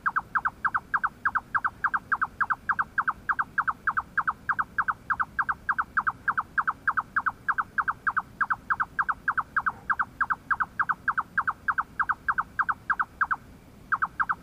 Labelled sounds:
Red-necked Nightjar (Caprimulgus ruficollis)